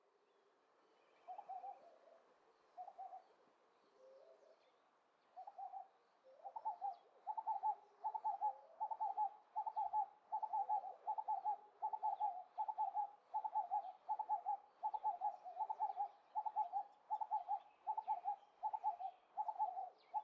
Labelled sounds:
Vinaceous Dove (Streptopelia vinacea)
- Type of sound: song
- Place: Lac Rose, Rufisque, Senegal
- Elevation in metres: 2
- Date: 2015-08-09 14:00